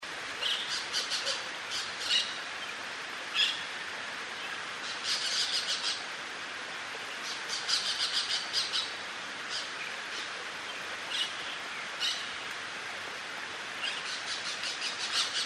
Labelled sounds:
Grey-cheeked Parakeet (Brotogeris pyrrhoptera)
- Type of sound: call, song
- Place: Carretera Limón - La Victoria, Macará, Loja, Ecuador
- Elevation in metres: 950
- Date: 2011-11-17 18:00